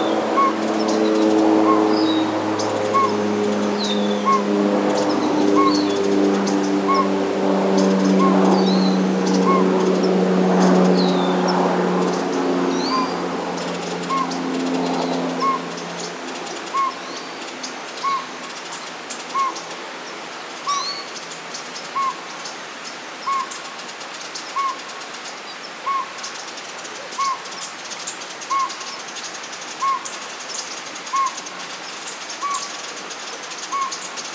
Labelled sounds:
Northern Pygmy Owl (Glaucidium californicum)
- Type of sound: song